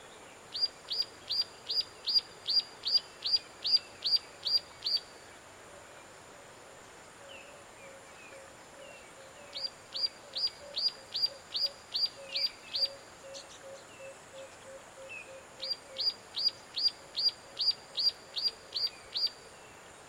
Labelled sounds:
Tawny-flanked Prinia (Prinia subflava)
- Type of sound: song
- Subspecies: melanorhyncha
- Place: Palmci estate, Boubo, Sud-Bandama, Ivory Coast
- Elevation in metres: 100
- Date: 2016-09-16 11:30
- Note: In a grassy area near a river